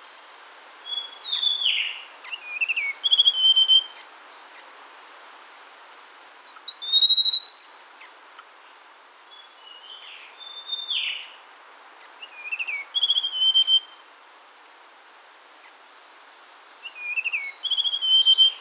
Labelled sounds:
Mountain Tailorbird (Phyllergates cucullatus)
- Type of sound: song